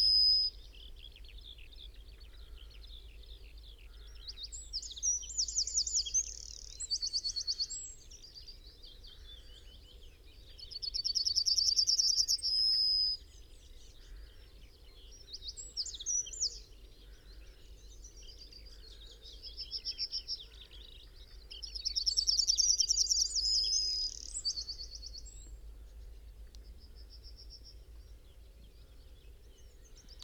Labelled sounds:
Yellowhammer (Emberiza citrinella)
- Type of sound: song